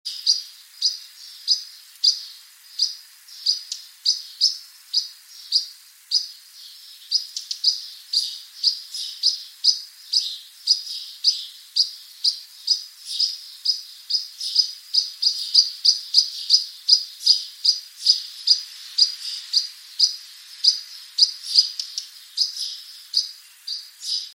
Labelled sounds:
European Pied Flycatcher (Ficedula hypoleuca)
- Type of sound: alarm call
- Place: Laajakallio, Kirkkonummi, Uusimaa, Finland
- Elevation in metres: 30
- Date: 2015-05-09 06:10